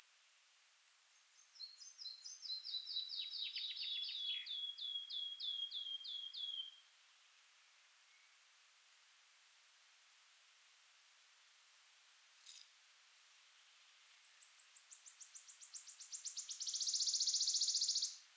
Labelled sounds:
Red-breasted Flycatcher (Ficedula parva)
- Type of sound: song
- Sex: male
- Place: Rozsypaniec, Gmina Lutowiska, Bieszczady County, Podkarpackie, Poland
- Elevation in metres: 1000
- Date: 2020-05-22 14:40
- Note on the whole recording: beech forest